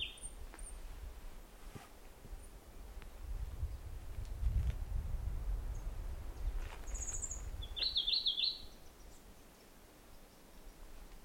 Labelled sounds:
Whistler's Warbler (Phylloscopus whistleri)